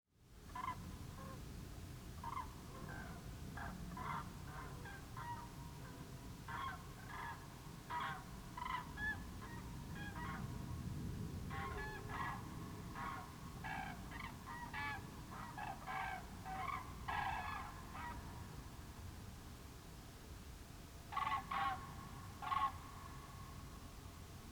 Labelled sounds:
Common Crane (Grus grus)
- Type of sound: nocturnal flight call
- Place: Cordes-sur-Ciel, Tarn, Occitanie, France
- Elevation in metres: 280
- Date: 2022-12-02 00:35